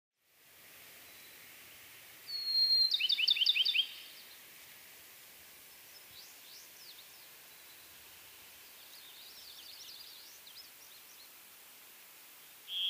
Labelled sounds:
Bachman's Sparrow (Peucaea aestivalis)
- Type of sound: song
- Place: Croatan NF, Millis Road area, Carteret County, North Carolina, United States
- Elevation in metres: 10
- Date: 2015-07-08 10:50